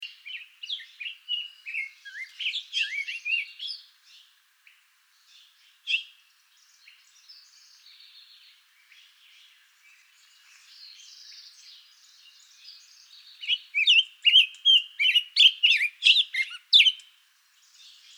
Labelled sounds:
Black-headed Grosbeak (Pheucticus melanocephalus)
- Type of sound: song
- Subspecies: melanocephalus
- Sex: male
- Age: adult
- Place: Upper Eagle Creek, Greenlee County, Arizona, United States
- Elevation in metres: 1600
- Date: 2020-05-27 08:19
- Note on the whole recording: singing while foraging 12-15 m up in riparian trees; includes some long songs